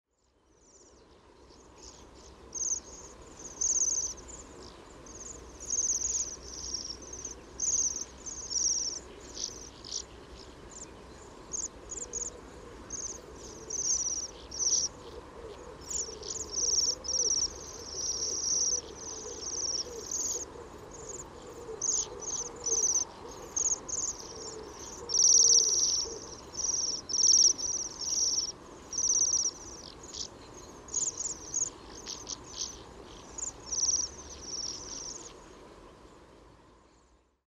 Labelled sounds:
Bohemian Waxwing (Bombycilla garrulus)
- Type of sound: song
- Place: Helsingborg Filbornaskolan Ö (near Helsingborg), Helsingborg, Skåne län, Sweden
- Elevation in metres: 40
- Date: 2020-04-18 07:30